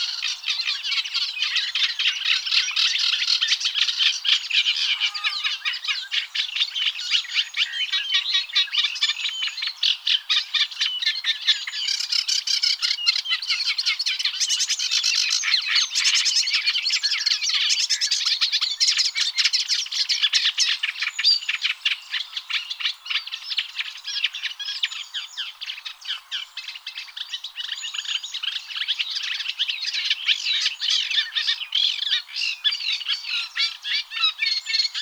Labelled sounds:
Eurasian Reed Warbler (Acrocephalus scirpaceus)
- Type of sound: song